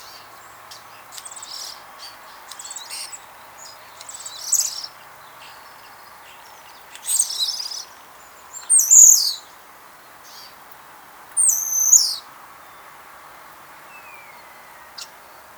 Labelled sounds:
Common Starling (Sturnus vulgaris)